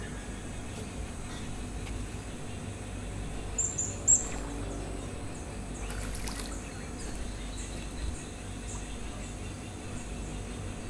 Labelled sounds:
Malachite Kingfisher (Corythornis cristatus)
- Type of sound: song
- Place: Mangrove adyacent to the hotel, Hotel Gites de Kribi, Cameroon
- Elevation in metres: 10
- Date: 2019-03-20 08:00